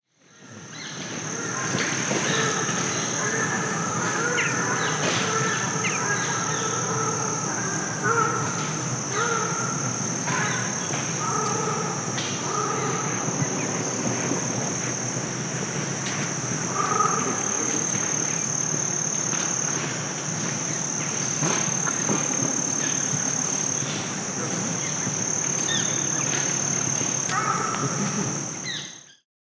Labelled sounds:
Ruddy Shelduck (Tadorna ferruginea)
- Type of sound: flight call
- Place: Bardiya National Park, Bardiya, Lumbini Province, Nepal
- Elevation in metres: 170
- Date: 2023-02-25 17:00